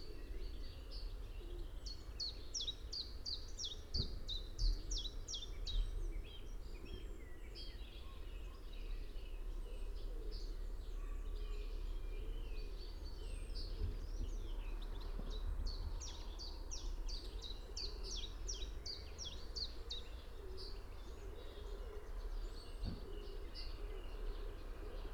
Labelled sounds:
Common Chiffchaff (Phylloscopus collybita)
- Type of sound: song